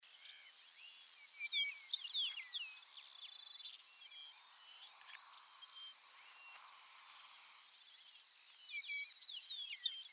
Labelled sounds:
Grasshopper Sparrow (Ammodramus savannarum)
- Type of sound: song
- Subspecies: ammolegus
- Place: Las Cienegas National Conservation Area, Arizona, United States
- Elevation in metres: 1400
- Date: 2011-08-19 06:41
- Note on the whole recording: Individual No 2 featured